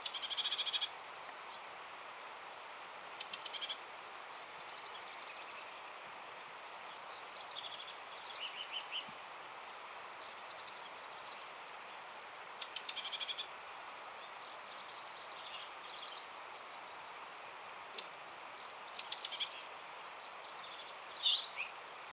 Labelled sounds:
Bridled Titmouse (Baeolophus wollweberi)